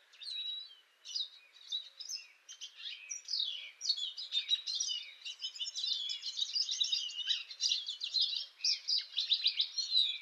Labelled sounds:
Lesser Goldfinch (Spinus psaltria)
- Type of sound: song